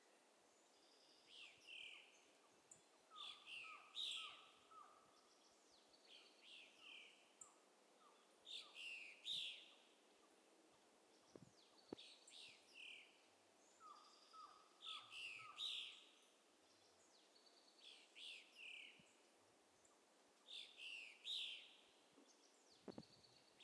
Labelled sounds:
Hooded Grosbeak (Hesperiphona abeillei)